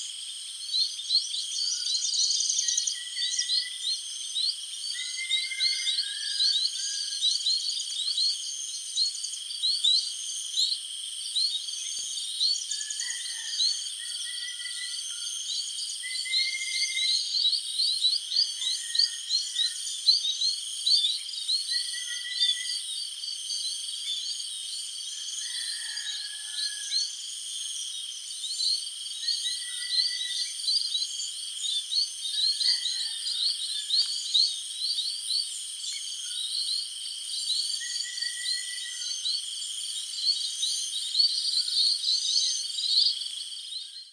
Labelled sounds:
Scaly-breasted Munia (Lonchura punctulata)
- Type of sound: call
- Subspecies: topela
- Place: Luang Namtha (Ban Houa Khoua), Luang Namtha, Laos
- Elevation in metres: 550
- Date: 2022-03-16 07:15
- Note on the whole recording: Calls by a large flock feeding in a fallow field